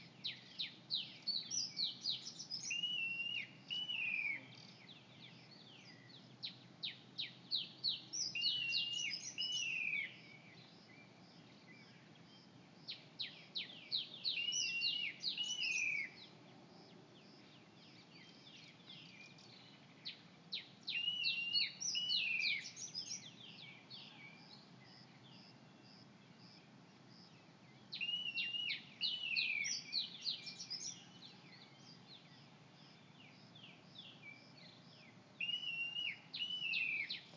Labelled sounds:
Montane Nightjar (Caprimulgus poliocephalus)
- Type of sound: song